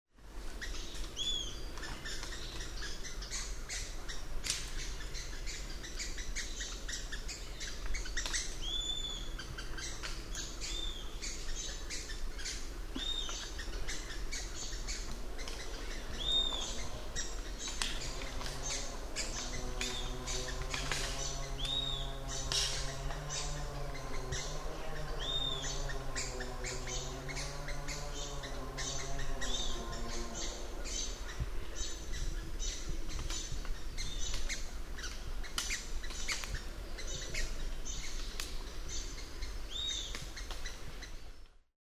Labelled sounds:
Yellow-bellied Tyrannulet (Ornithion semiflavum)
- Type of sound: call
- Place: PN Tikal, Petén, Guatemala
- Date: 2024-02-19 11:00